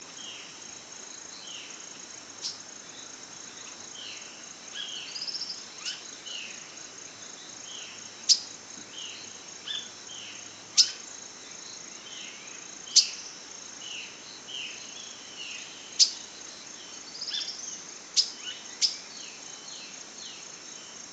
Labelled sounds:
Plain-crowned Spinetail (Synallaxis gujanensis)
- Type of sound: song
- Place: Santa María, Boyacá, Colombia
- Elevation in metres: 800
- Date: 2016-04-25 15:00